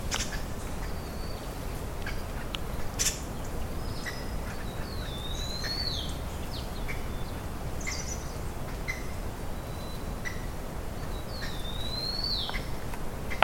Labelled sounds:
Sunda Bush Warbler (Horornis vulcanius)
- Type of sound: song
- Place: Mt Kinabalu Sabah, Malaysia
- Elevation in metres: 1860
- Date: 2015-10-16 16:30